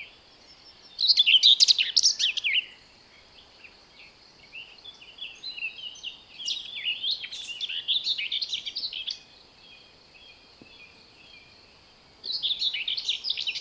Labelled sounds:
Common Whitethroat (Curruca communis)